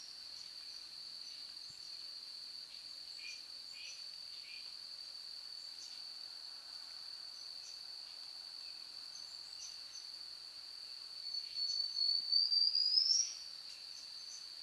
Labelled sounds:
Prairie Warbler (Setophaga discolor)
- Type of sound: song